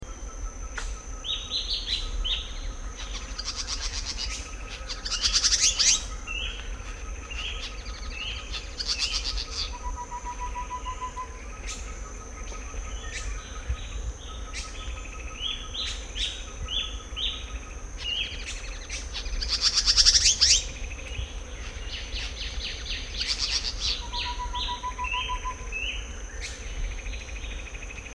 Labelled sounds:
Blue-headed Crested Flycatcher (Trochocercus nitens)
- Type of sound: call
- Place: Semuliki Forest NP, Uganda
- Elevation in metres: 600
- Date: 2009-08-04 14:00